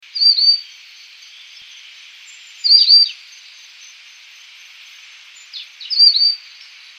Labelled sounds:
Long-tailed Minivet (Pericrocotus ethologus)
- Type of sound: call
- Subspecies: annamensis
- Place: Ho Tuyen Lam, Da Lat, Vietnam
- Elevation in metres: 1400
- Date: 2010-03-09